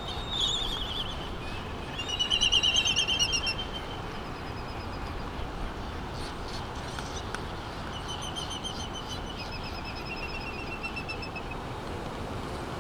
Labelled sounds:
Laysan Albatross (Phoebastria immutabilis)
- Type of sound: display